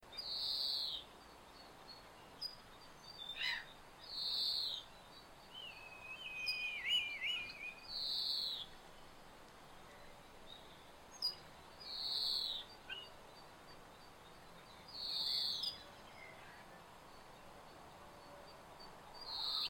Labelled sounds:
European Greenfinch (Chloris chloris)
- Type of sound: call
- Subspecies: harrisoni
- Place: Oxford, Oxfordshire, England, United Kingdom
- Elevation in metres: 60
- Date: 2018-04-01 09:30
- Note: A bird calling from trees in a park